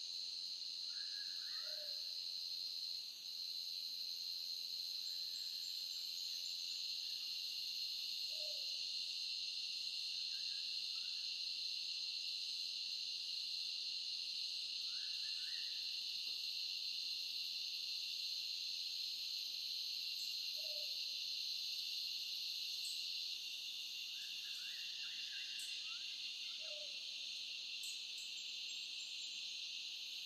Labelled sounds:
Black Bittern (Ixobrychus flavicollis)
- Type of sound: call